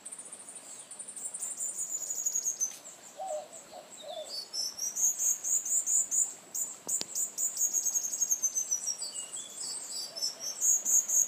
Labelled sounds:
Cuban Bullfinch (Melopyrrha nigra)
- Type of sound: song
- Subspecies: taylori
- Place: Cayman Islands, Grand Cayman, Queen Elizabeth II Botanical Gardens, United Kingdom
- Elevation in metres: 10
- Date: 2017-04-25 13:00